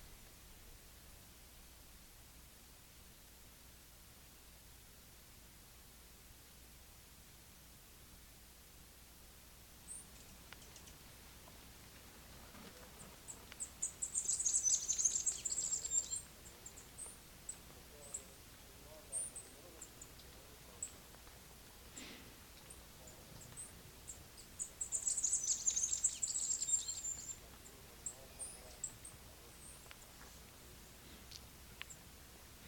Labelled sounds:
Masked Flowerpiercer (Diglossa cyanea)